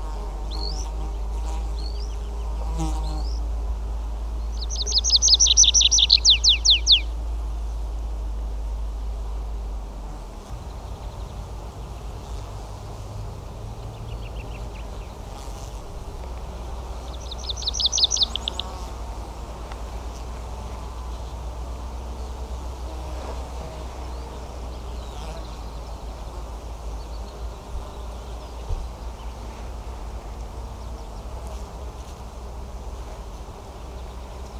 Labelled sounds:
Tree Pipit (Anthus trivialis)
- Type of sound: song